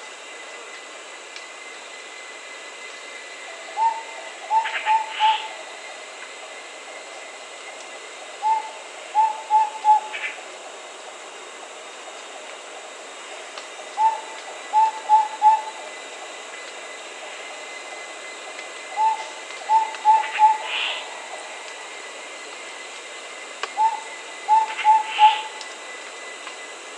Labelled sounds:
Fluffy-backed Tit-Babbler (Macronus ptilosus)